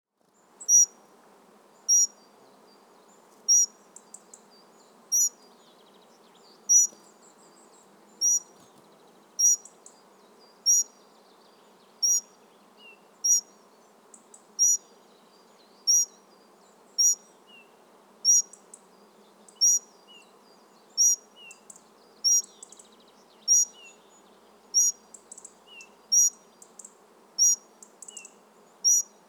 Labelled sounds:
Dunnock (Prunella modularis)
- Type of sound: call
- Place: Le Bousquet, Aude, Occitanie, France
- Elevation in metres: 1700
- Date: 2022-07-15 07:00